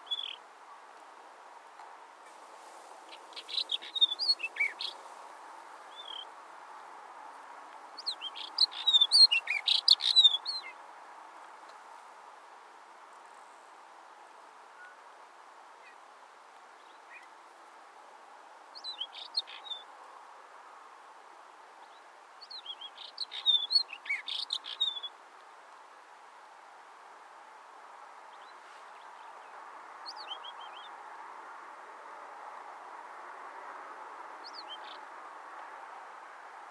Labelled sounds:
Buff-streaked Chat (Campicoloides bifasciatus)
- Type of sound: song